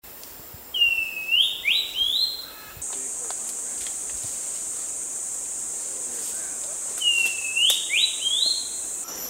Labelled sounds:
Russet-winged Schiffornis (Schiffornis stenorhyncha)
- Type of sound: song
- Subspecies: panamensis
- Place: La Marea, Darien, Panama
- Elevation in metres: 200
- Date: 2009-01-20
- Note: Slender-billed Schiffornis, Thomas Donnegan et al split this in this feature article HERE. This was two cuts of the same bird recorded along the trail to the Harpy Eagle nest in primary forest